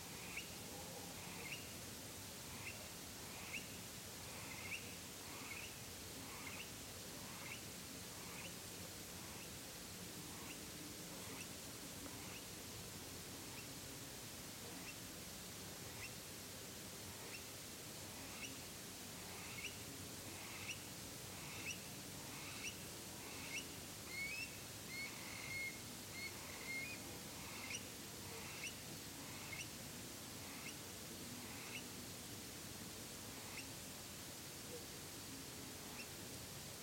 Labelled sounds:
Eurasian Stone-curlew (Burhinus oedicnemus)